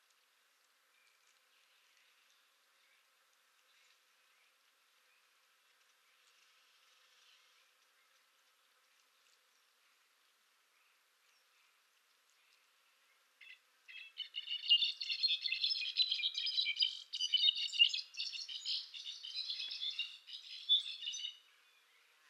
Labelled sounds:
Brown-backed Solitaire (Myadestes occidentalis)
- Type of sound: song